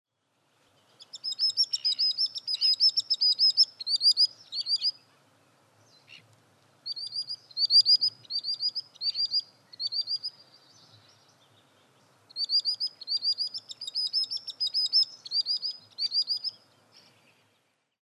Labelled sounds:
Common Sandpiper (Actitis hypoleucos)
- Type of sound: call
- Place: Björn, Uppland, Sweden
- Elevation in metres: 50
- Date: 2012-05-16 11:00